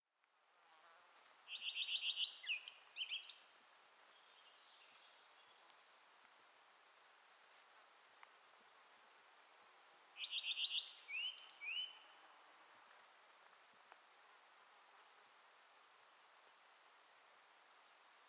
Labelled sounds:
Common Redstart (Phoenicurus phoenicurus)
- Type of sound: song
- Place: Ulaanbaatar, Khan-Uul, Ulaanbaatar, Mongolia
- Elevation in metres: 1500
- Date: 2019-07-06 15:30